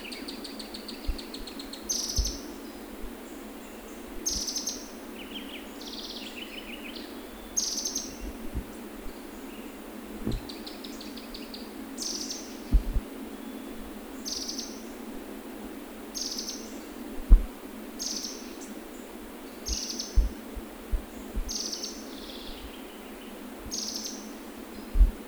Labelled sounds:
White-crested Tyrannulet (Serpophaga subcristata)